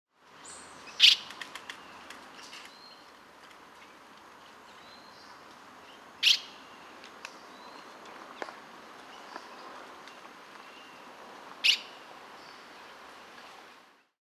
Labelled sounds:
Olivaceous Flatbill (Rhynchocyclus olivaceus)
- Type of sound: call
- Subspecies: bardus
- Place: Plantation trail, Panama
- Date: 2015-02-21 10:00